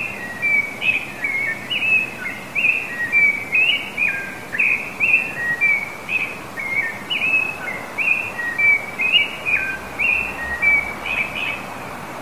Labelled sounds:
Rufous-bellied Thrush (Turdus rufiventris)
- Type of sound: song